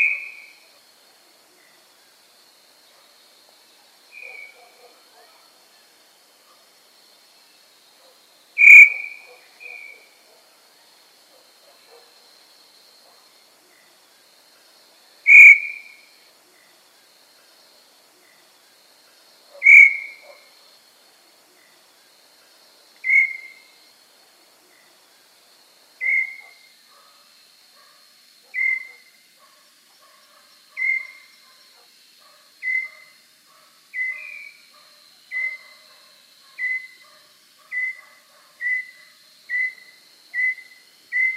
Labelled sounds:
Brown Tinamou (Crypturellus obsoletus)
- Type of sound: song